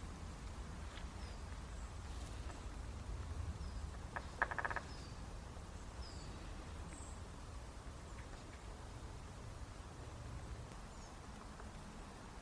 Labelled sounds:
Great Spotted Woodpecker (Dendrocopos major)